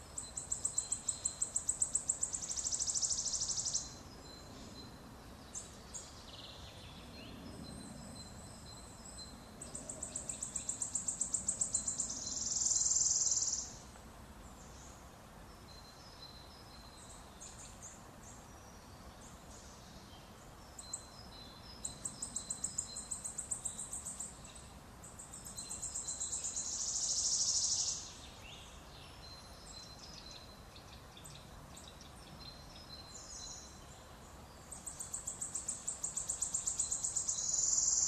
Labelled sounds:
Wood Warbler (Phylloscopus sibilatrix)